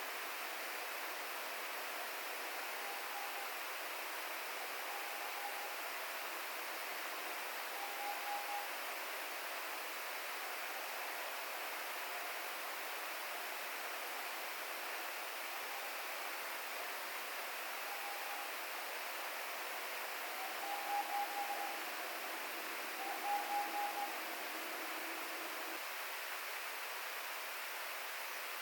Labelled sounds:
Boreal Owl (Aegolius funereus)